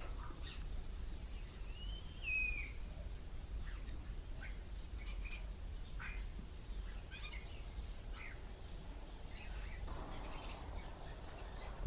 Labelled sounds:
Spotless Starling (Sturnus unicolor)